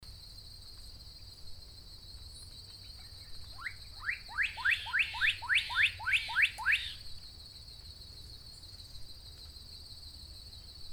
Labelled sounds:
Black-capped Donacobius (Donacobius atricapilla)
- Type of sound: song
- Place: Establecimiento Los Picazos, Tres Marias, Formosa, Argentina
- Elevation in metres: 60
- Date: 2011-08-07 13:00